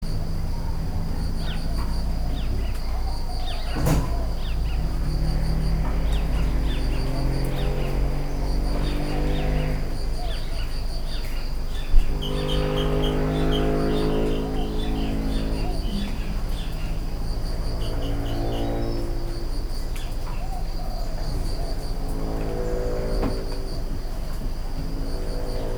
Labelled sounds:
Crested Treeswift (Hemiprocne coronata)
- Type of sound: flight call
- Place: Tambon Mae Win, Amphoe Mae Wang, Chang Wat Chiang Mai, Thailand
- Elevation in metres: 480
- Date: 2016-01-07 06:30